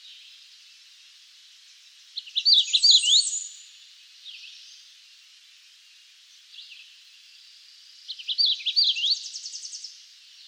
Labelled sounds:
Magnolia Warbler (Setophaga magnolia)
- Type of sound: song